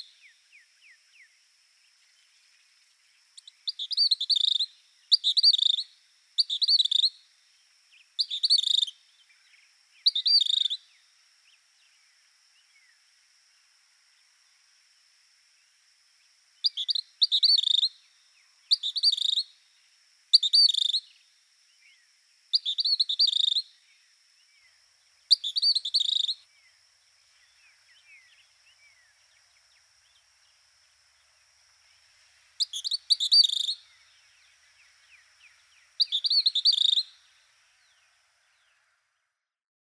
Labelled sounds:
Grey Kingbird (Tyrannus dominicensis)
- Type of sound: song